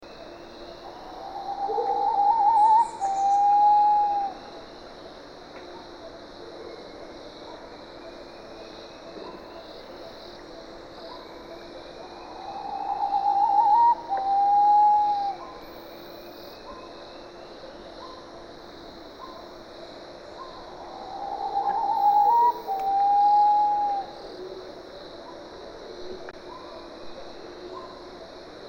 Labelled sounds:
Philippine Pitta (Erythropitta erythrogaster)
- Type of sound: song
- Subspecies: erythrogaster
- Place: PICOP, Bislig, Mindanao, Philippines
- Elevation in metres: 160
- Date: 2001-02-10 08:05